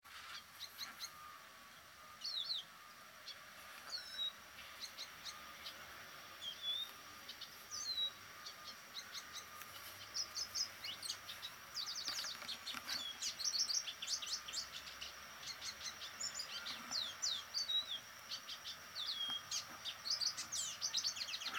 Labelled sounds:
Lesser Goldfinch (Spinus psaltria)
- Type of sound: song
- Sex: male
- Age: adult
- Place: Fusagasugá, Cundinamarca, Barrio Manila, Colombia
- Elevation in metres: 1700
- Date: 2022-02-10 15:42